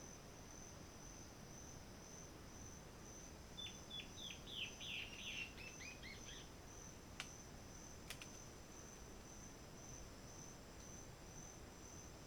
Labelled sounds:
Peruvian Warbling Antbird (Hypocnemis peruviana)
- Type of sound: song